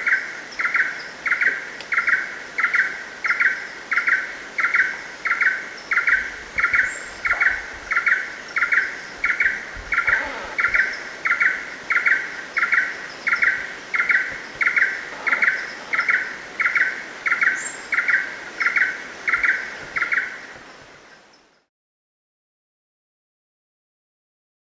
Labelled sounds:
Blue-eared Barbet (Psilopogon duvaucelii)
- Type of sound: call